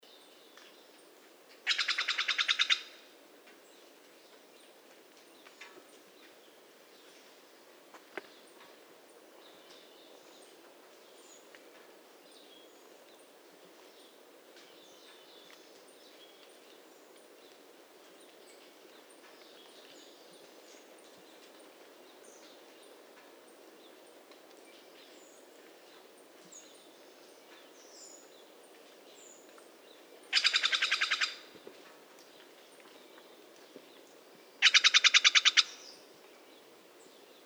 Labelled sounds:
Steller's Jay (Cyanocitta stelleri)
- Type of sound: call
- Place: Mesa de Arturo area, above Urique, Chihuahua, Mexico
- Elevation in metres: 2200
- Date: 2013-08-13 07:01
- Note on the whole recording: last call in flight as it departed; subsp. ? macrolopha toward diademata?